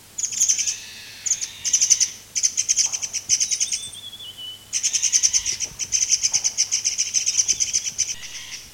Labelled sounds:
Rufous Sibia (Heterophasia capistrata)
- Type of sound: call, song
- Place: Godawari, Lalitpur, Bagmati Province, Nepal
- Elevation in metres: 2400
- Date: 1986-12-28 10:15
- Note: In tall evergreen forest on steep slope